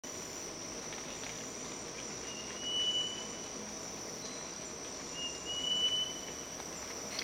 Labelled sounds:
Rufous-winged Philentoma (Philentoma pyrhoptera)
- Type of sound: song
- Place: Mersing District (near Kahang), Johor, Malaysia
- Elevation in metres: 60
- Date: 2023-08-09 07:30